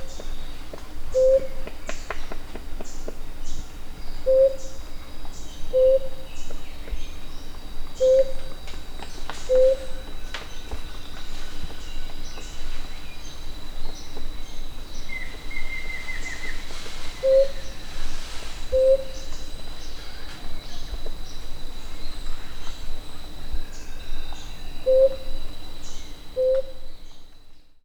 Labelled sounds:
Blue Ground Dove (Claravis pretiosa)
- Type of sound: song